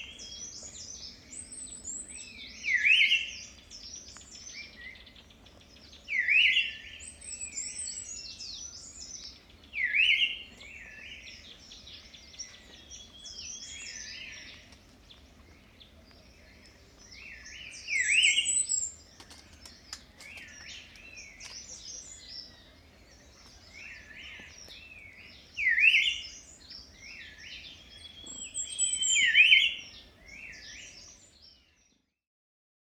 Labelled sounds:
Chestnut-crowned Laughingthrush (Trochalopteron erythrocephalum)
- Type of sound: song